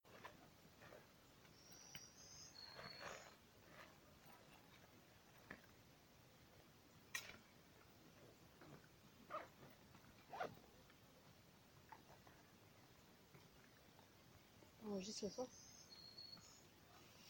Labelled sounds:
Black-throated Green Warbler (Setophaga virens)
- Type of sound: song
- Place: Saint-Roch-de-Mékinac, Le Centre-de-la-Mauricie, Québec, Canada
- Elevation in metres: 320
- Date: 2019-07-20 11:05